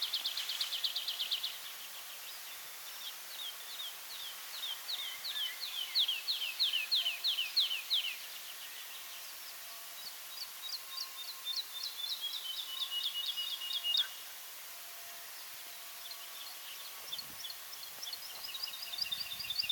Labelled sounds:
Woodlark (Lullula arborea)
- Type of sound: song
- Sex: male
- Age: adult
- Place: Eco-center Budinjak (near Budinjak), Grad Samobor, Zagrebačka županija, Croatia
- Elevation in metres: 750
- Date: 2022-04-24 13:08
- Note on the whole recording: Bird in flight